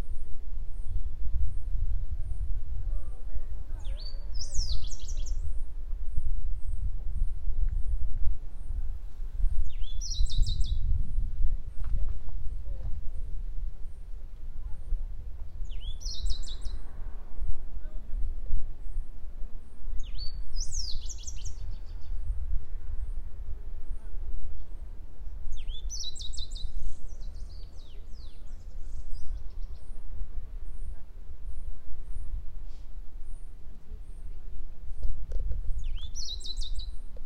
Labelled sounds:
Tricolored Brushfinch (Atlapetes tricolor)
- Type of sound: song